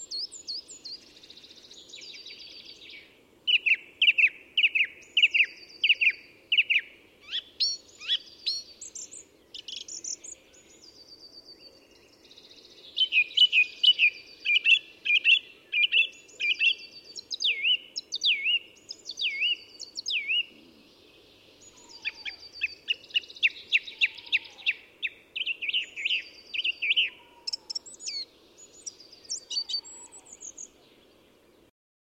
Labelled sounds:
Song Thrush (Turdus philomelos)
- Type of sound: song